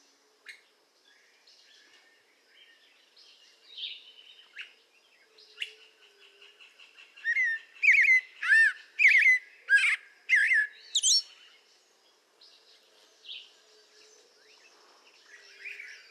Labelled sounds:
Rufous-backed Thrush (Turdus rufopalliatus)
- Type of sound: song